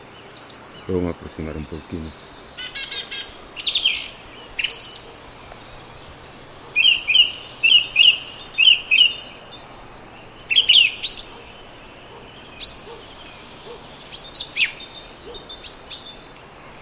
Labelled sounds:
Song Thrush (Turdus philomelos)
- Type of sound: song